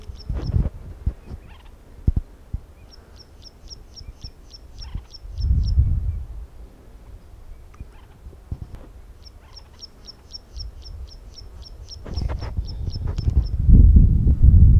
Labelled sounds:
Karoo Prinia (Prinia maculosa)
- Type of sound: call
- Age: adult
- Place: Holhoek, Paul Roux, Free State, South Africa
- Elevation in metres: 1700
- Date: 2023-11-16 17:00